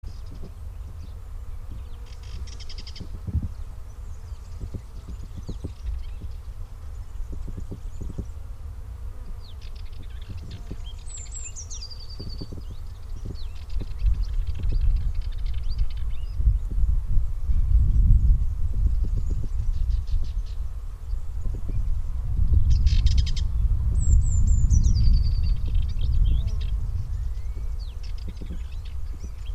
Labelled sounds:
Sardinian Warbler (Curruca melanocephala)
- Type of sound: call, song
- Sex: female, male
- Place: lora del río, sevilla, andalucía, Spain
- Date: 2014-03-15
- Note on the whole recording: Various bird in territorial conflict. Sylvia Melanocephala is a dominant specie in this side. Mediterranean mixed forest with Pinus Pinea, Olea Europaea and Quercus Spp, with much bush of Mirtus Comunis, Cistus Spp and another species. Varios individuos en disputa territorial. La curruca cabecinegra es una especie muy común en esta zona. Bosque mediterráneo de pinos, olivos y encinas con abundante matorral de mirto, jara y otras especies